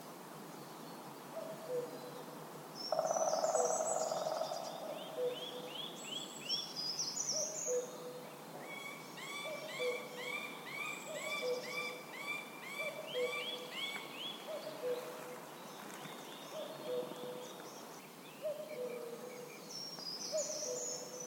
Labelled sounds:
Black Woodpecker (Dryocopus martius)